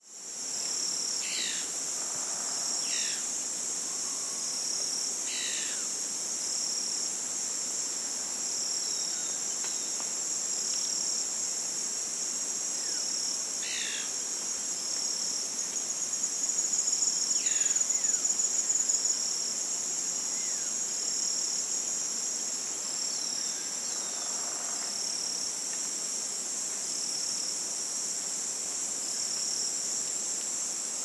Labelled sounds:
White-plumed Antbird (Pithys albifrons)
- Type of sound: call, song
- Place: Cabo Frio camp -- Biological Dynamics of Forest Fragments Project, Brazil
- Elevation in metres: 130
- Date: 2018-07-14 08:57